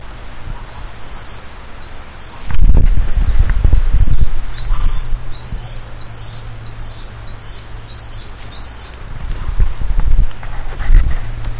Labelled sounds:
Lanceolated Monklet (Micromonacha lanceolata)
- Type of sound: song
- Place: Milpe, Pichincha, Ecuador
- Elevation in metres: 1000
- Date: 2012-03-18